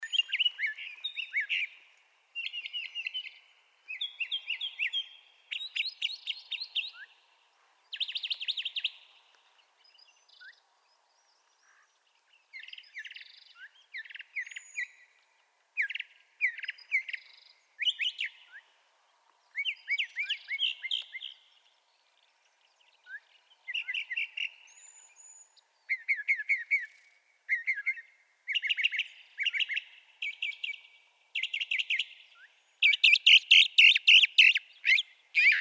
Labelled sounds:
Northern Mockingbird (Mimus polyglottos)
- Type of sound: song
- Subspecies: polyglottos
- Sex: male
- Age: adult
- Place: Palo Blanco Drive, Organ Pipe Cactus N.M., Pima County, Arizona, United States
- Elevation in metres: 500
- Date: 2019-02-28 07:16
- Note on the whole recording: singing from 3 m up inside a mesquite, taking some long breaks, eventually moving to an exposed perch 5 m up; seemingly much mimicry, but most of it not very clear to me, perhaps including Loggerhead Shrike and Cassin's Kingbird